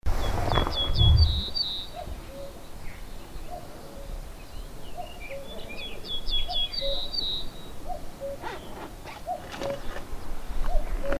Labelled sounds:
Ortolan Bunting (Emberiza hortulana)
- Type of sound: song
- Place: Khangai Mountains, Mongolia
- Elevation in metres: 1800
- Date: 2012-06-15 06:00